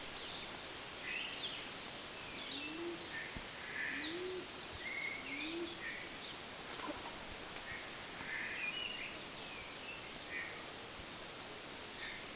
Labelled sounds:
Kai Cicadabird (Edolisoma dispar)
- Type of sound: call
- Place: Lakawahi area, southern peninsula, Romang Island, Indonesia
- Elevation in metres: 300
- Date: 2010-10-26 08:30
- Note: In mixed open secondary tropical forest and Eucalyptus woodland, to about 10-20 m tall Distinctive Song